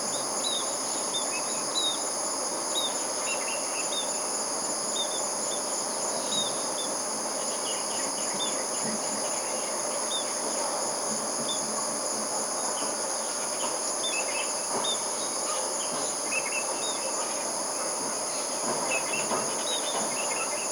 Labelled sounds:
Scaly-breasted Munia (Lonchura punctulata)
- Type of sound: call
- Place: Jiji Township, Taiwan
- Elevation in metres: 260
- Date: 2020-09-25 08:00